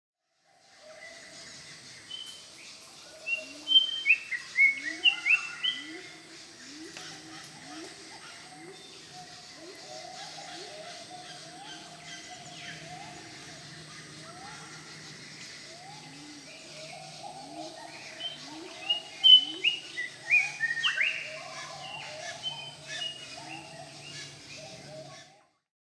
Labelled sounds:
Grey Whistler (Pachycephala simplex)
- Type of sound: song
- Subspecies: peninsulae
- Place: Julatten, Mareeba Shire, Queensland, Australia
- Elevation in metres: 440
- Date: 2020-01-15 08:30